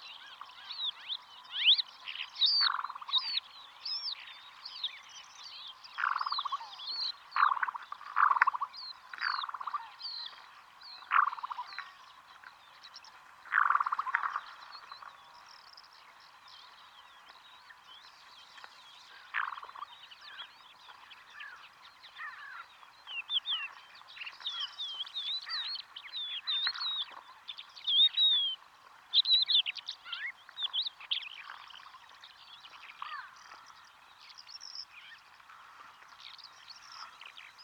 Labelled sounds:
Black-bellied Sandgrouse (Pterocles orientalis)